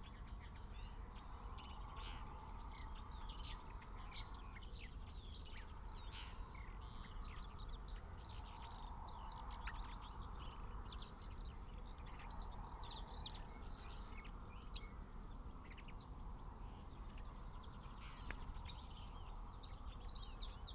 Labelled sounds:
Dunnock (Prunella modularis)
- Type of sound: song